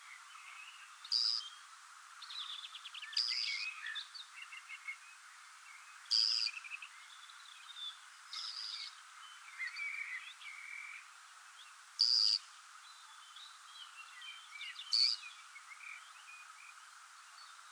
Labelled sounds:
Great Grey Shrike (Lanius excubitor)
- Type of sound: alarm call, call, song
- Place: Uden, Maashorst - Slabroekse hei, Netherlands
- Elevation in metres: 20
- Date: 2016-04-01 19:30
- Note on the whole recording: Migrant that stayed in this area from 23rd of October to April 6th. In the last week of its winter stay it started to sing perched in a birch in the last rays of sun, before it visited its roosting tree